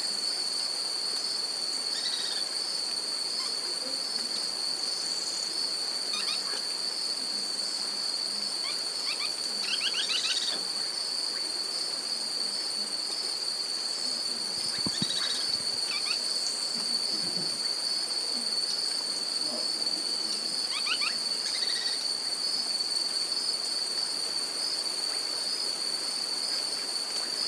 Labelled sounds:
Dark-breasted Spinetail (Synallaxis albigularis)
- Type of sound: call